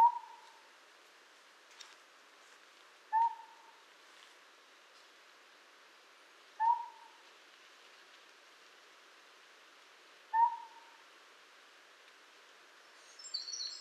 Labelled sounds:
Blue-throated Motmot (Aspatha gularis)
- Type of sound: call